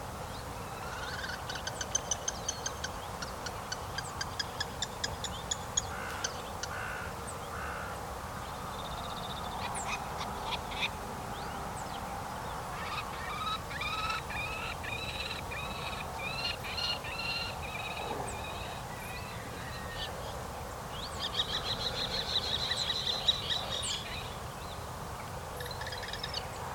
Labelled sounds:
Common Kestrel (Falco tinnunculus)
- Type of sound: call
- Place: Carolles, Manche, Normandie, France
- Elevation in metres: 40
- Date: 2021-09-13 08:00